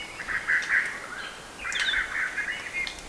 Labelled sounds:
Little Greenbul (Eurillas virens)
- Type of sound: song
- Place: Suni camp, Chita Forest, southern Udzungwa Scarp, Tanzania
- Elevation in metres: 1502
- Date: 2019-07-08 16:40